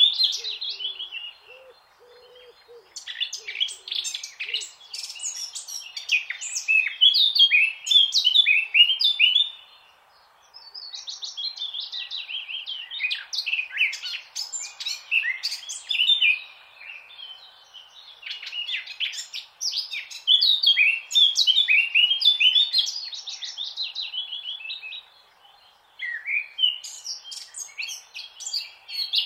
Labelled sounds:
Eurasian Blackcap (Sylvia atricapilla)
- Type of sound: song